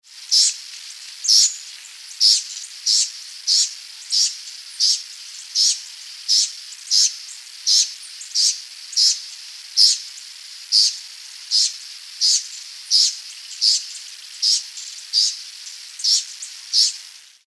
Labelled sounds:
Mountain Wren (Troglodytes solstitialis)
- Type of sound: song
- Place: Calilegua NP, Jujuy, Argentina
- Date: 2002-06-09